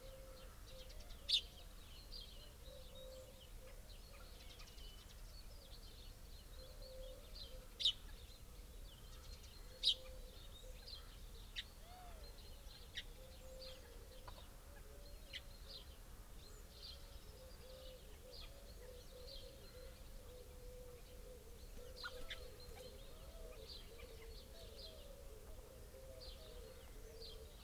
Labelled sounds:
Eurasian Tree Sparrow (Passer montanus)
- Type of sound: call